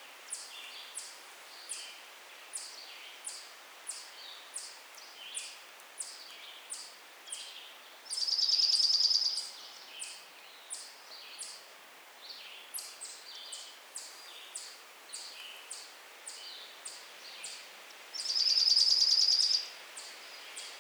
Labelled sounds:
Dark-eyed Junco (Junco hyemalis)
- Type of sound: song